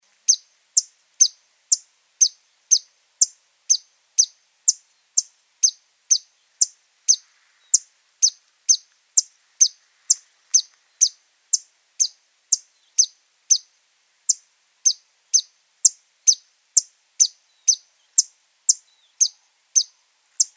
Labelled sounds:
White-vented Violetear (Colibri serrirostris)
- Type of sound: song
- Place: Morro do Pai Inácio, Chapada Diamantina, Bahia, Brazil
- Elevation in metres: 1100
- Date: 2011-08-12